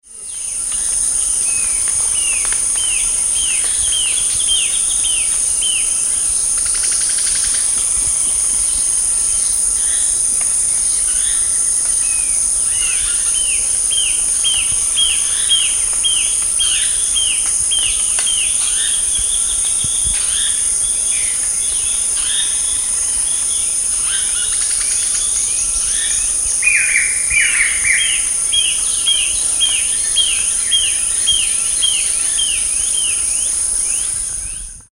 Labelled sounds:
Ihering's Antwren (Myrmotherula iheringi)
- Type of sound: song
- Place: Amazon Manu Lodge, Madre de Dios, Peru
- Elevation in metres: 260
- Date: 2011-09-27 16:23
- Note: Female after playback. About 5 m. up in terra firme, with large mixed flock. No male seen or heard. Guadua bamboo patch about 50 m. away